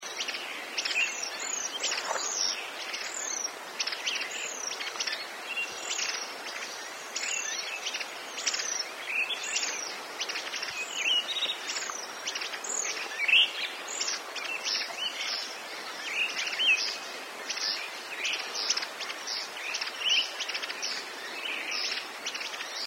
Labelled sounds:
White-throated Tyrannulet (Mecocerculus leucophrys)
- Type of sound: song
- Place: Alarachi, Tarija, Bolivia
- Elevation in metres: 1300
- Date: 2004-06-09 6:30